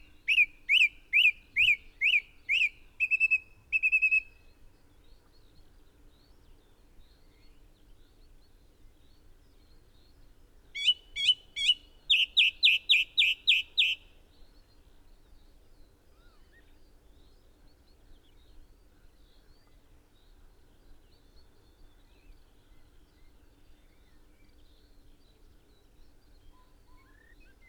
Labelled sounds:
Song Thrush (Turdus philomelos)
- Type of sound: song